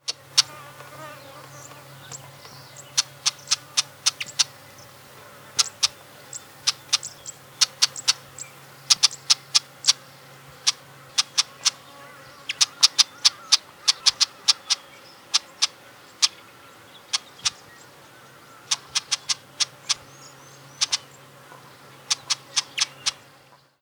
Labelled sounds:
Red-backed Shrike (Lanius collurio)
- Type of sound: call
- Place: Kroonstad, Northern Free State, Free State, South Africa
- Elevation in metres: 1300
- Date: 2019-03-16 07:00